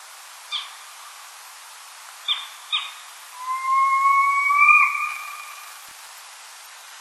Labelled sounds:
Northern Saw-whet Owl (Aegolius acadicus)
- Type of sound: alarm call, call, fall vocalizations, wail
- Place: New York (near Oyster Bay), Nassau County, New York, United States
- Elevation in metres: 20
- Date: 2016-01-26 04:30
- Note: Recording cropped, amplified slightly and high-pass filter added to reduce noise. 2 Birds in dense, wooded wetland with significant shrubby understory. First bird responded to playback with fall vocalizations which seemed to get a second bird to call with the whine/wail call